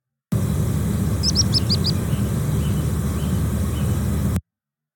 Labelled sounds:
Meadow Pipit (Anthus pratensis)
- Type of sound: nocturnal flight call
- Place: Great Britain (near Southampton), Southampton, England, United Kingdom
- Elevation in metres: 50
- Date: 2023-10-10 05:30
- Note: Unfiltered recording, from house in urban area. Tawny Owl background